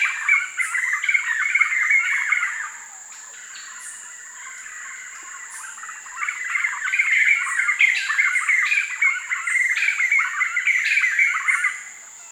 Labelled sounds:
Black-fronted Nunbird (Monasa nigrifrons)